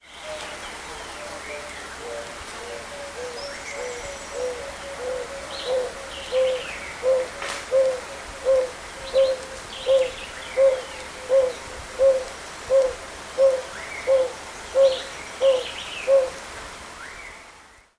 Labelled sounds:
Narina Trogon (Apaloderma narina)
- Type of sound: call
- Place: Bathurst, Kap River District, Eastern Cape, South Africa
- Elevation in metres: 190
- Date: 2016-10-13 10:12
- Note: Male calling from a high branch just below the forest canopy